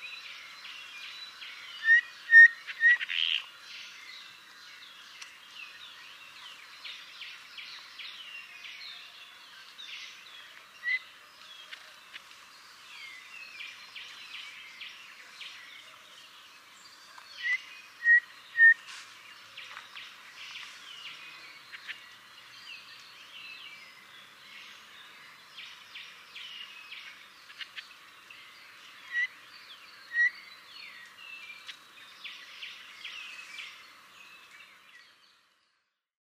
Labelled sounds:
Cape Batis (Batis capensis)
- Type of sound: call